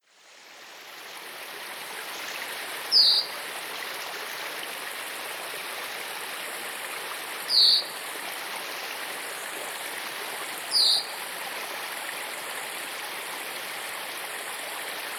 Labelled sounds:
Blue Whistling Thrush (Myophonus caeruleus)
- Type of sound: call
- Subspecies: temminckii
- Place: Godaveri, central region, Nepal
- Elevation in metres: 1600
- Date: 1986-12-26 11:00